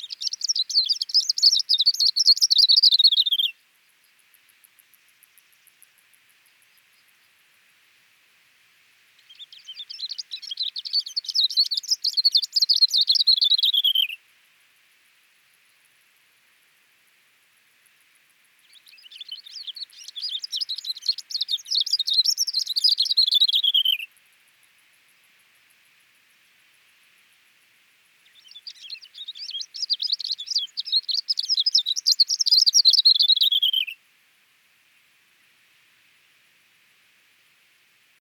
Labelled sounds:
Cape Grassbird (Sphenoeacus afer)
- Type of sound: song